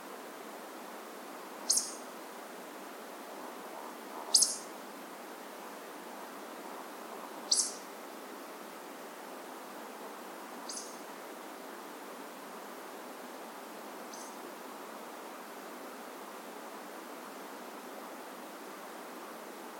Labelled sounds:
Eurasian Woodcock (Scolopax rusticola)
- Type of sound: display flight, song
- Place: Ruotila, Kouvola, Kymenlaakso, Finland
- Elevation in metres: 40
- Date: 2016-07-20 00:55